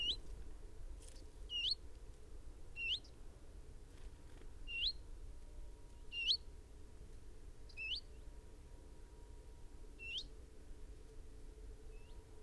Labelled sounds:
Willow Warbler (Phylloscopus trochilus)
- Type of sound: call
- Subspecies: trochilus
- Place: Ryedale District, (near Helperthorpe), North Yorkshire, England, United Kingdom
- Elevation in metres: 80
- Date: 2019-08-12 06:55